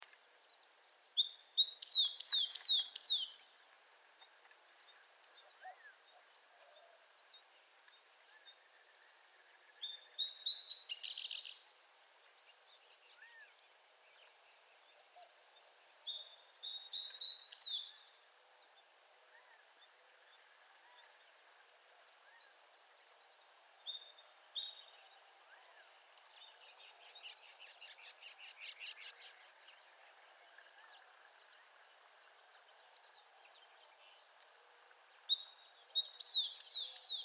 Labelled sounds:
Abert's Towhee (Melozone aberti)
- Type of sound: call, song
- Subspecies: aberti
- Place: San Simon Cienega, Cochise County, Arizona, United States
- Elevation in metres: 1100
- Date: 2020-03-21 07:43